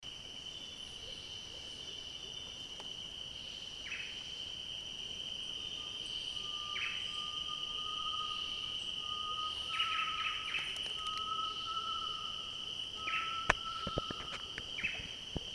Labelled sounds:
Great Tinamou (Tinamus major)
- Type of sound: song
- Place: Parque Nacional La Muralla, Olancho, Honduras
- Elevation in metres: 900
- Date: 2015-09-15 15:30